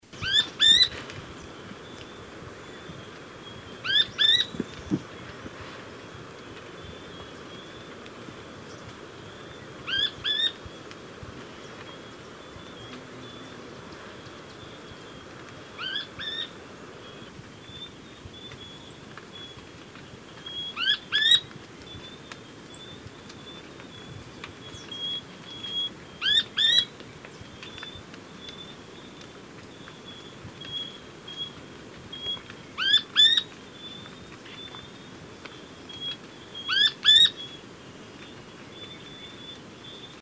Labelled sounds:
Rufous Spinetail (Synallaxis unirufa)
- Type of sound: song
- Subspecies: unirufa
- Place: Napo: pass of Cord. de los Guacamayos, Ecuador
- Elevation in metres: 2300
- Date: 1991-01-25